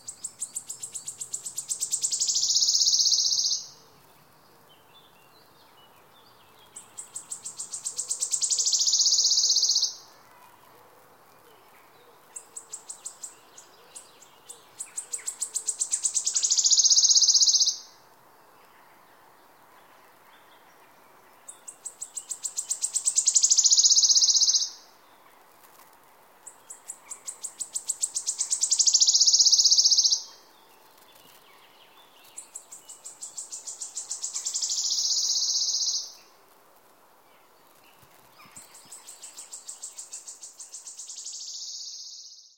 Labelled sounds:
Wood Warbler (Phylloscopus sibilatrix)
- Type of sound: song